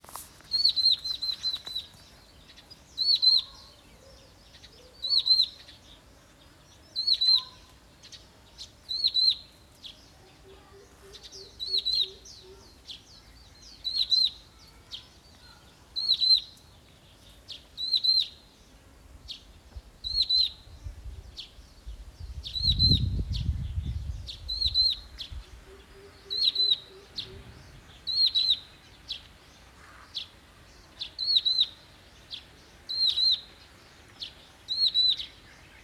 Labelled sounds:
Yellow-bellied Prinia (Prinia flaviventris)
- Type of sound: call
- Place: Fengshou road, Dongfang, Hainan, China
- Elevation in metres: 10
- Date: 2023-03-12 14:00